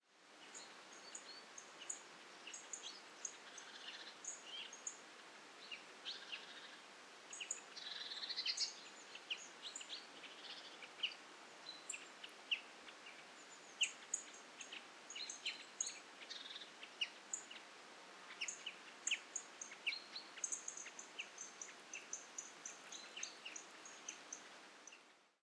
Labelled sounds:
Rustic Bunting (Emberiza rustica)
- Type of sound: call
- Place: Sönnerstgrundet, Umeå, Västerbottens län, Sweden
- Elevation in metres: 0
- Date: 2021-08-29 16:00